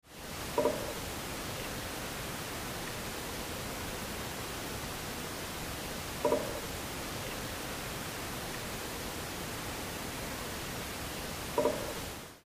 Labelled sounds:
Pale-billed Woodpecker (Campephilus guatemalensis)
- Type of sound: drumming
- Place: Lamanai Outpost Lodge, Belize
- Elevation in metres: 20
- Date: 2011-03-27
- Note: Looped twice